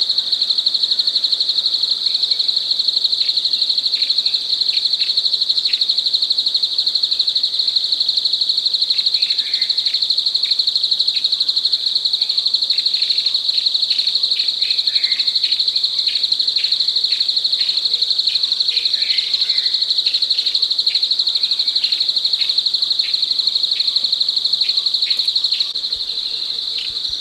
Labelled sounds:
Tanzanian Illadopsis (Illadopsis distans)